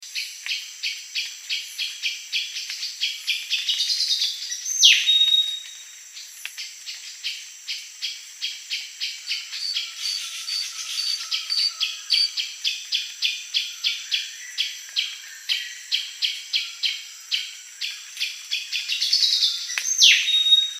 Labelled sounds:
White-bellied Thicket Fantail (Rhipidura leucothorax)
- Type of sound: call, song
- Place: Nimbokrang, Indonesia
- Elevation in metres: 40
- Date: 2009-07-30